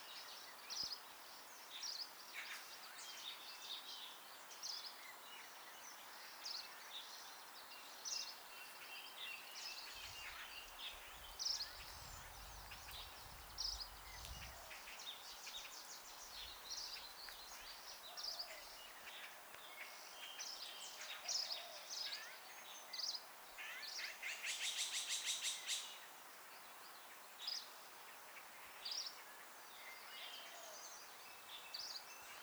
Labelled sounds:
Two-barred Warbler (Phylloscopus plumbeitarsus)
- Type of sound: call
- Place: Beijing, Peking University Campus, China
- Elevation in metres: 50
- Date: 2021-05-09 08:22